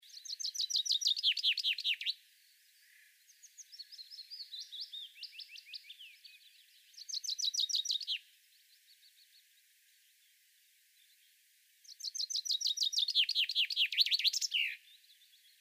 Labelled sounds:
Common Chaffinch (Fringilla coelebs)
- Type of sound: song
- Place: Beacon Hill, Northumberland, United Kingdom
- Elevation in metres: 186
- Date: 2011-04-24 11:00